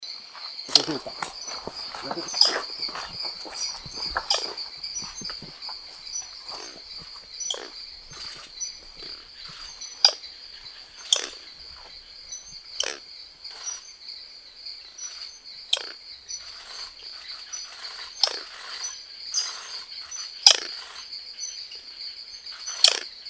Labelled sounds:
Blue Coua (Coua caerulea)
- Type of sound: alarm call
- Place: Ranomafana National Park, Fianarantsoa, Madagascar
- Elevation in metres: 1100
- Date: 2013-11-21 10:00